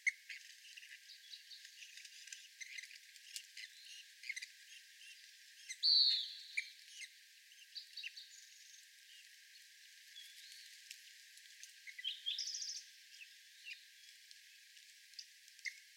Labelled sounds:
Ash-throated Flycatcher (Myiarchus cinerascens)